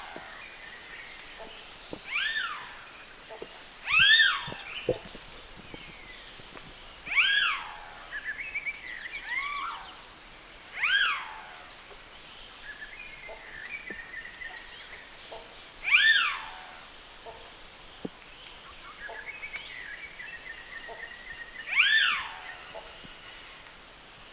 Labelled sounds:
Banded Broadbill (Eurylaimus javanicus)
- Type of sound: call